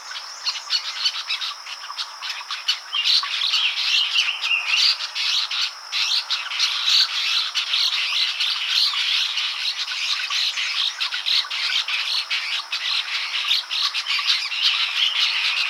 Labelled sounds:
Blue-winged Minla (Actinodura cyanouroptera)
- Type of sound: call